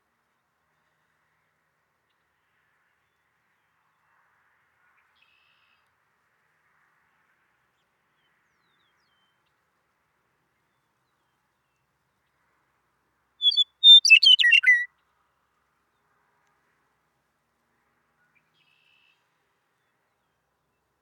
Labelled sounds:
Western Meadowlark (Sturnella neglecta)
- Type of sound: song